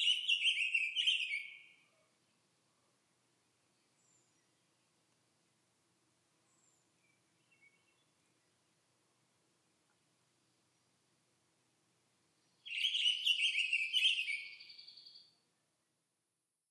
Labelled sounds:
Pine Grosbeak (Pinicola enucleator)